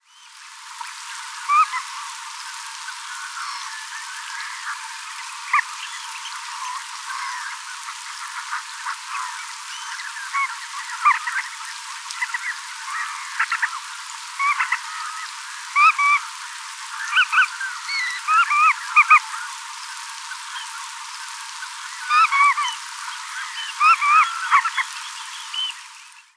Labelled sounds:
Bar-tailed Godwit (Limosa lapponica)
- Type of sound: call
- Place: Helmsand, Elpersbuettel, Dithmarschen, Germany
- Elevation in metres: 0
- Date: 2012-09-09
- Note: in the wadden sea